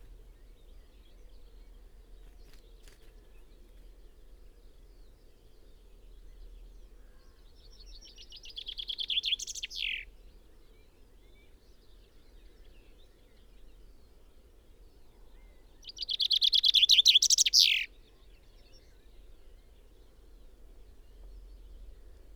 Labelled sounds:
Common Chaffinch (Fringilla coelebs)
- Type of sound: song